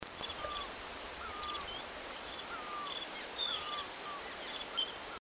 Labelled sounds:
Rufous Sibia (Heterophasia capistrata)
- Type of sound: call
- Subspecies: capistrata
- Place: Cheer Pheasant overlook, Pangot, Uttarakhand, India
- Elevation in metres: 2300
- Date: 2011-03-02 09:30